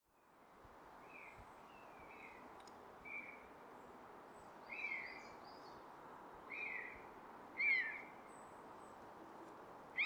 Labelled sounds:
Common Buzzard (Buteo buteo)
- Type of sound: alarm call, flight call
- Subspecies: buteo
- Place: Lee Road, Cork, County Cork, Ireland
- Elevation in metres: 90
- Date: 2021-02-21 13:33
- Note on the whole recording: Some calls given during an apparent territorial dispute between four Common Buzzards over a small woodland, with some odd calls near the end given by one bird apparently after it had perched in a tree. Noise reduction applied, otherwise as recorded